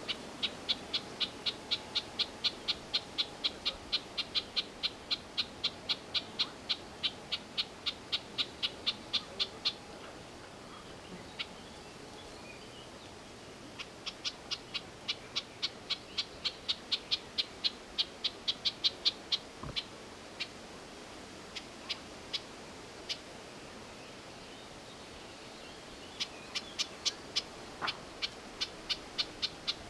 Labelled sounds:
Garden Warbler (Sylvia borin)
- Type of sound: alarm call